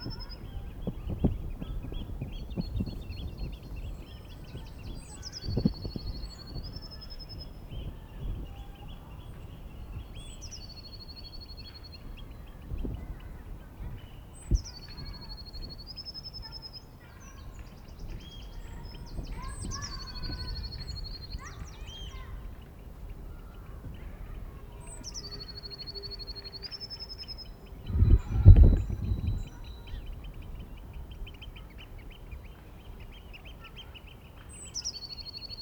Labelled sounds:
Eurasian Blue Tit (Cyanistes caeruleus)
- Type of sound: song